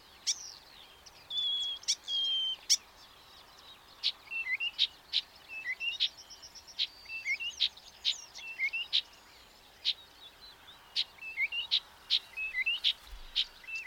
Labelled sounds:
Blyth's Reed Warbler (Acrocephalus dumetorum)
- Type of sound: song